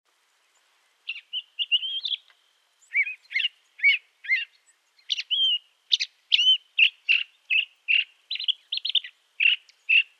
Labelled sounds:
Crissal Thrasher (Toxostoma crissale)
- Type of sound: song
- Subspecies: crissale
- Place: San Simon Cienega, Cochise County, Arizona, United States
- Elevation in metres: 1100
- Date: 2014-10-18 08:28
- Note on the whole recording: sixth in a series of about six Crissal Thrasher including Common Poorwill imitations; mimetic song from a new perch on top of mesquite scrub; no longer doing Poorwill imitations, which have gone down in percentage through each recording; still doing other imitations, including W Wood-Pewee, C-c Longspur, Lark Bunting; between 5th and 6th recordings, it still did some Poorwill, and I could see the bill open the tiniest amount (and the Poorwill vocalization moved when the Thrasher moved after the Cooper's Hawk, finally putting my mind at ease, plus I kicked the original bush and there was no Poorwill)